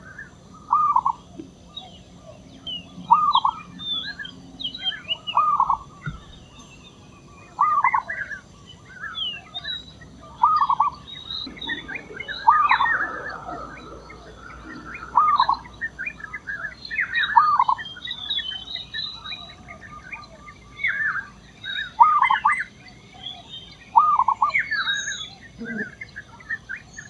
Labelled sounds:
Zebra Dove (Geopelia striata)
- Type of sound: song
- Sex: male
- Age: adult
- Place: Kinta District (near Ipoh), Negeri Perak, Malaysia
- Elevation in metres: 60
- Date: 2020-05-21 07:30
- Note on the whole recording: I observe the male calling out loudly post mating. Wells (1999) states that the "male sings as they sit side by side" and describes the song in detail. This post copulation song was intermittent but extended for 3-4 minutes, with 28 notes per minute that were spaced out evenly. I wonder if it was a call to advertise territory post mating?